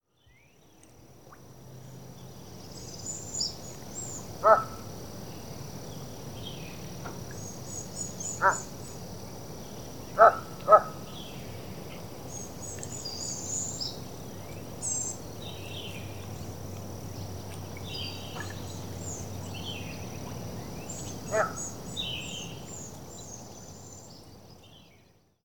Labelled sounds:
American White Ibis (Eudocimus albus)
- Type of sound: call
- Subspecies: monotypic
- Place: Skidaway Island, Chatham County, GA USA, United States
- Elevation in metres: 0
- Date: 2019-05-26 08:30
- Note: Freshwater wetland where many species of waders gather most times during the year